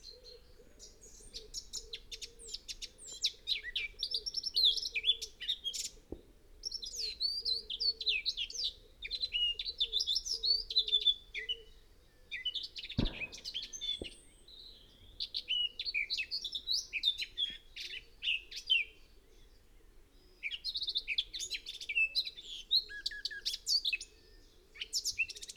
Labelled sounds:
Eurasian Blackcap (Sylvia atricapilla)
- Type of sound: song
- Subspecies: atricapilla
- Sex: male
- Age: adult
- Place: Ryedale District (near West Lutton), North Yorkshire, England, United Kingdom
- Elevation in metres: 100
- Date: 2021-05-02 06:33
- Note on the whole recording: Blackcap song ... xlr sass to MixPre3 ... not edited ... background noise